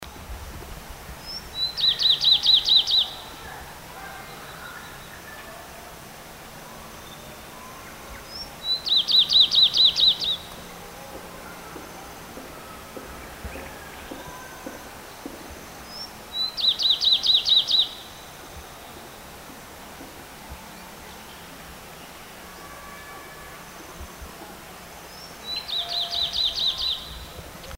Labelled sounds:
Cabanis's Bunting (Emberiza cabanisi)
- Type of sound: song
- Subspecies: cabanisi
- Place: Njotin agricultural fields 2, Njotin, Cameroon
- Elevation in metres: 2050
- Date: 2012-04-05
- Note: After playback of XC99082 this bird came in close in the tree line and continued to sing for a while